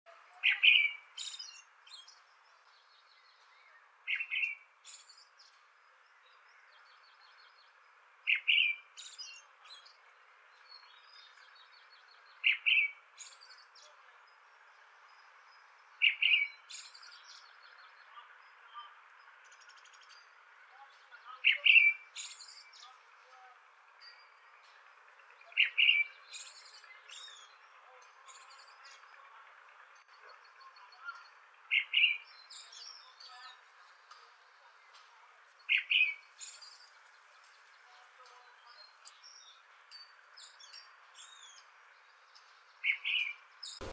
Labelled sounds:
Grey-sided Thrush (Turdus feae)
- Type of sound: song
- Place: Lao Ling, Liaoning, China
- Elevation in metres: 340
- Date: 2002-05-22 09:00
- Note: The location is not exact